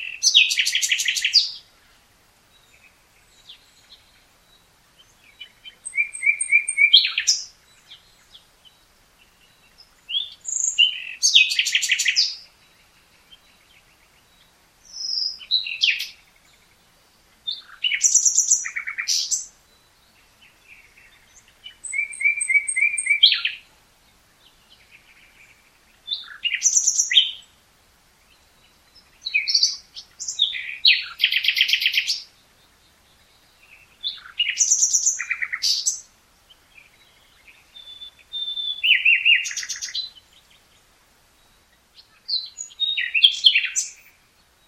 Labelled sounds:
Common Nightingale (Luscinia megarhynchos)
- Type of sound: song